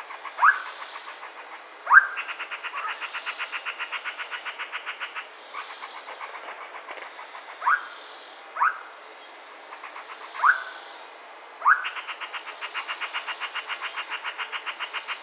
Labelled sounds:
Rusty-cheeked Scimitar Babbler (Erythrogenys erythrogenys)
- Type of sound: call